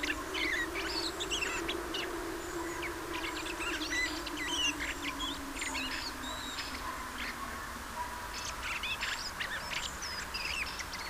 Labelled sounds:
Redwing (Turdus iliacus)
- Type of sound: subsong